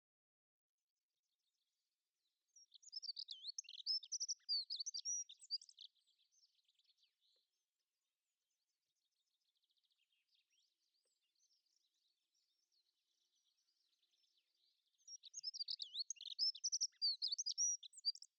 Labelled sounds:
Rock Bunting (Emberiza cia)
- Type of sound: song
- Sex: male
- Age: adult
- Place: Berguedà (near Bagà), Barcelona, Catalunya, Spain
- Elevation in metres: 2100
- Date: 2021-05-28 21:00